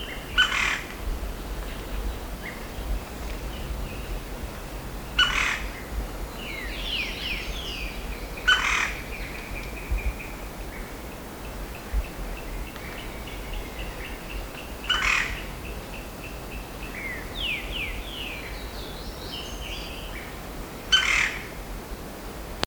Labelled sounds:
Green-barred Woodpecker (Colaptes melanochloros)
- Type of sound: call